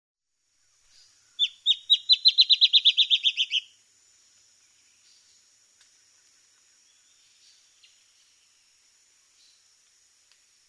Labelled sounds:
Black-chinned Antbird (Hypocnemoides melanopogon)
- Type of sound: song
- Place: Matraca trail, Inirida, Guainia, Colombia
- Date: 2021-11-21 05:30